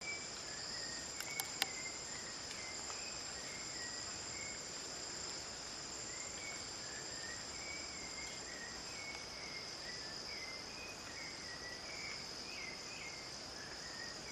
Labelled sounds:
Cocoa Thrush (Turdus fumigatus)
- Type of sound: song
- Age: adult
- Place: Trilha do rio - Flona de Carajás - Parauapebas, Pará, Brazil
- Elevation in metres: 150
- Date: 2023-09-07 9:12
- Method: in the hand